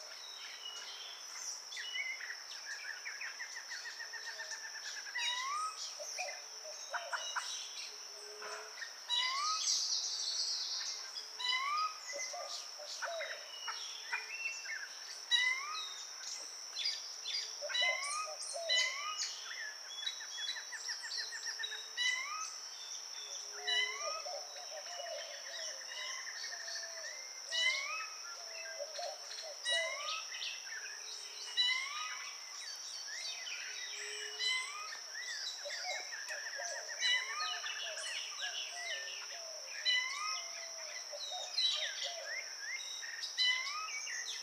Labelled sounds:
Clay-colored Thrush (Turdus grayi)